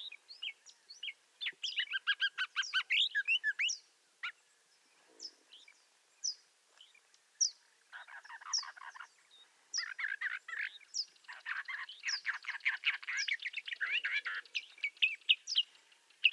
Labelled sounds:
Northern Mockingbird (Mimus polyglottos)
- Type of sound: song